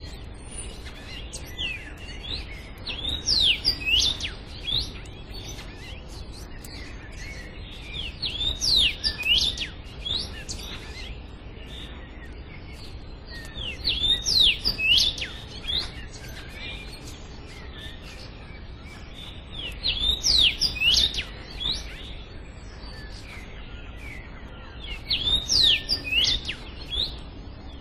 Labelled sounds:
Common Rosefinch (Carpodacus erythrinus)
- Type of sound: song
- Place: Trstená, Oravská priehrada, záliv Jelešňa, Slovakia
- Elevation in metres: 603
- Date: 2017-06-06 06:00
- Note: singing male